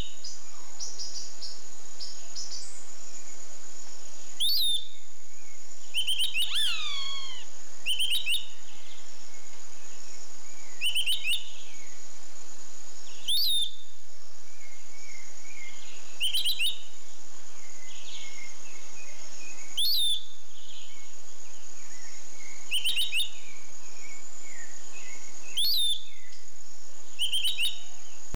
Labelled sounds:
Piratic Flycatcher (Legatus leucophaius)
- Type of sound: Song